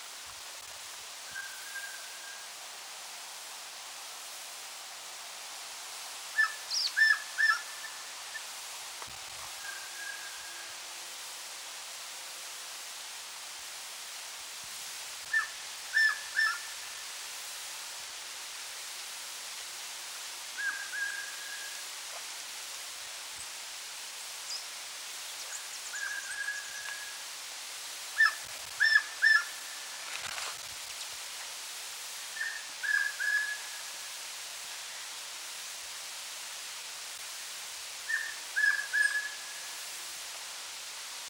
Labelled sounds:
Tawny Antpitta (Grallaria quitensis)
- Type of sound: song